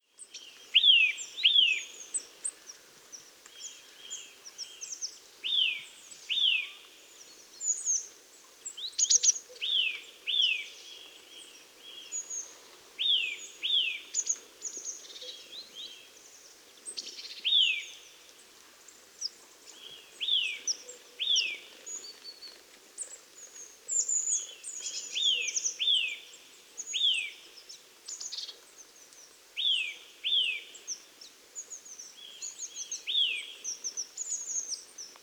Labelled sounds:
Eurasian Nuthatch (Sitta europaea)
- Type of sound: song
- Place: Tullgarn, Hölö, Södermanland, Sweden
- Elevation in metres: 10
- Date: 2021-01-17 08:47
- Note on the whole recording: Recorded: General observations: Mixed forest close to some fields. Nuthatch singing from a high position (presumably in a tree ) Other distinguishable species: Sound classification and rendering: NatureGuides, 2020, Birds of Western Palearctic, AppStore; Svensson, Mullarney and Zetterström, 2009, Collins Bird Guide, Second Edition, HarperCollinsPublishers Recording equipment: Dodotronic Hi-sound Stereo AOL Parabolic Microphone, Olympus LS-P4 Recorder